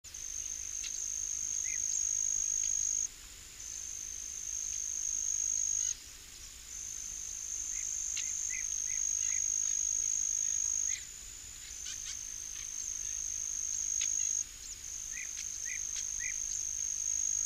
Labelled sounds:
Eurasian Reed Warbler (Acrocephalus scirpaceus)
- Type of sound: call
- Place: brazo del este, sevilla, andalucía, Spain
- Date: 2016-08-13